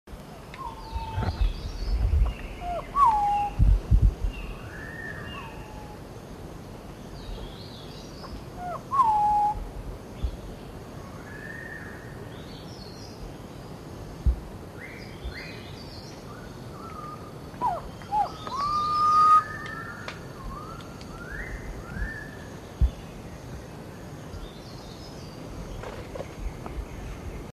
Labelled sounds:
Hooded Pitohui (Pitohui dichrous)
- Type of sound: call
- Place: nr Mokwam, Arfak Mts, Indonesia
- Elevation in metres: 1100
- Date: 2002-07-30 10:00